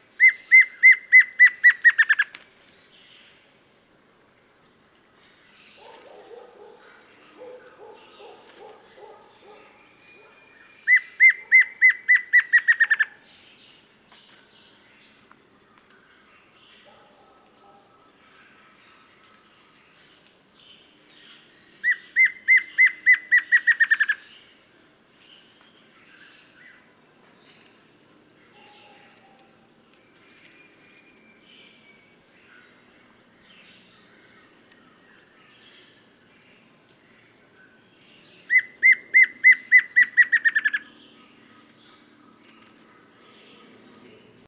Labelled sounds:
Plain Antvireo (Dysithamnus mentalis)
- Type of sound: song